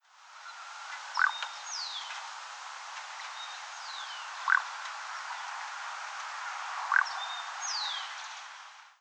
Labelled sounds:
Croaking Ground Dove (Columbina cruziana)
- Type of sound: song
- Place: Villa Esperanza, Chile
- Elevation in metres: 40
- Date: 2019-08-04 18:00